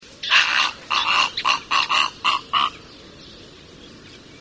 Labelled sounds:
Purple Heron (Ardea purpurea)
- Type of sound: flight call
- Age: adult
- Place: Torres de Segre, Segrià, Catalunya, Spain
- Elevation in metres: 120
- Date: 2021-07-12 11:00